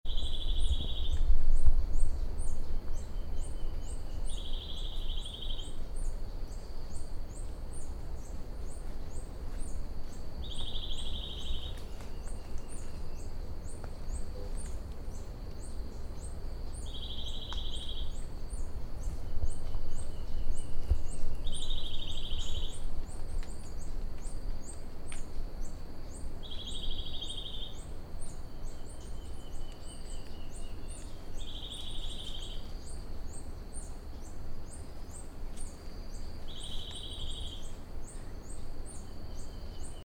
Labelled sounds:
Trilling Gnatwren (Ramphocaenus melanurus)
- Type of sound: song
- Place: Bosques de Bavaria, Villavicencio, Meta, Colombia
- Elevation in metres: 650
- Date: 2017-11-11 15:00